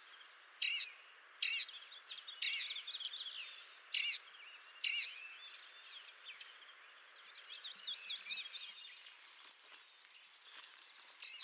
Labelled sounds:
Blue-grey Gnatcatcher (Polioptila caerulea)